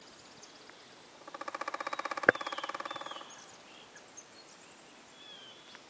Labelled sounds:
Black-backed Woodpecker (Picoides arcticus)
- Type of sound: drumming
- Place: Nipissing, Unorganized, South Part, Nipissing District, Ontario, Canada
- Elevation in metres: 500
- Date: 2015-07-16 08:30
- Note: 2 birds interacting on snag next to West Rose Lake